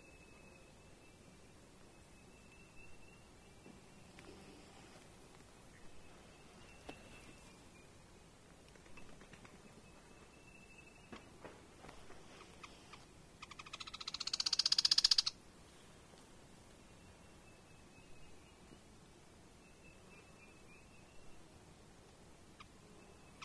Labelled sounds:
Flammulated Treehunter (Thripadectes flammulatus)
- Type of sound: song